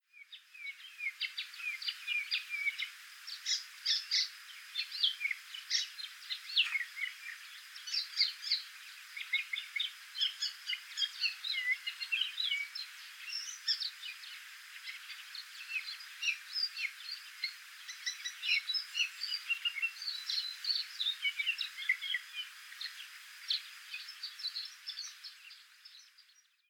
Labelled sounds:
Marsh Warbler (Acrocephalus palustris)
- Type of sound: song
- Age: adult
- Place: City of Matlosana, Southern DC, North West, South Africa
- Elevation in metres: 1400
- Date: 2020-01-16 08:00